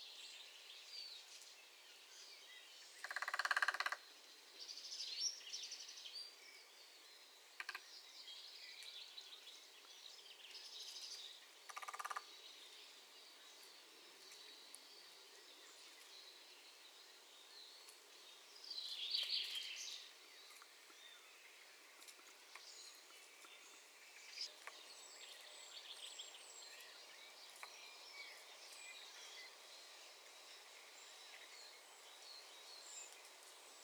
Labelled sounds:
Lesser Spotted Woodpecker (Dryobates minor)